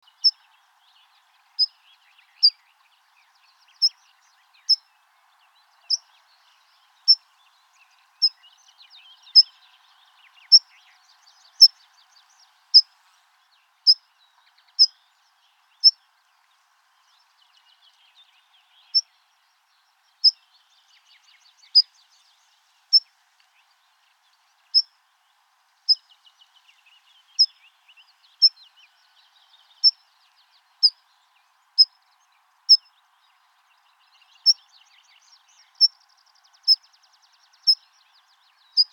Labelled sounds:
Tree Pipit (Anthus trivialis)
- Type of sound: call
- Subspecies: trivialis
- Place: Forêt Domaniale de Rambouillet (near Gambaiseuil), Yvelines, Île-de-France, France
- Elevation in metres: 170
- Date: 2011-06-15 08:30
- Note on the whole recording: An adult, 15 meters from me. Territorial call, generally uttered not far from nest. Here this call is relatively irregular in its structure